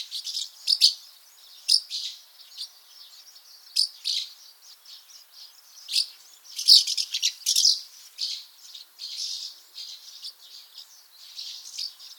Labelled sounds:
Common House Martin (Delichon urbicum)